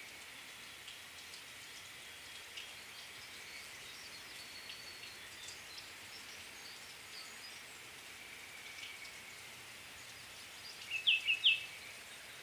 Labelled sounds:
Ruby-crowned Kinglet (Corthylio calendula)
- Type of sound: song